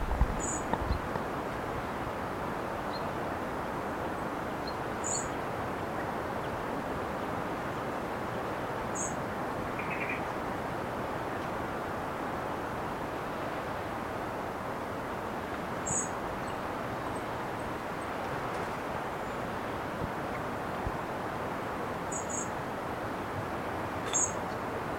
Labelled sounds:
Common Blackbird (Turdus merula)
- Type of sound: call
- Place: Gedser, Kroghage, Denmark
- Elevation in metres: 3
- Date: 2017-11-05 07:25
- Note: A volume increase applied, as well as noise reduction using Audacity